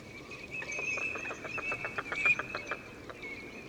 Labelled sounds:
Common Merganser (Mergus merganser)
- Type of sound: call
- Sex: female
- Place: Radonvilliers, Aube, Grand Est, France
- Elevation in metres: 140
- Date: 2022-01-01 08:00